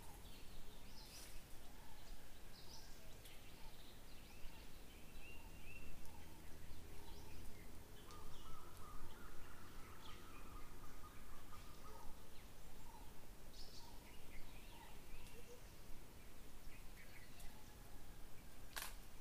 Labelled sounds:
Hume's Leaf Warbler (Phylloscopus humei)
- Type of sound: call
- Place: Iskhandi, Dang, Gujarat, India
- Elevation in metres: 260
- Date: 2016-01-14 08:30
- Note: is it call of hume's leaf warbler? call cut and enhanced using Raven pro and audacity